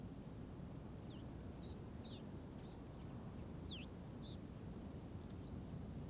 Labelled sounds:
Common Reed Bunting (Emberiza schoeniclus)
- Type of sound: flight call
- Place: Carolles, Manche, Normandie, France
- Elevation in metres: 40
- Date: 2020-12-07 10:00
- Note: 3 types de cris, en migration active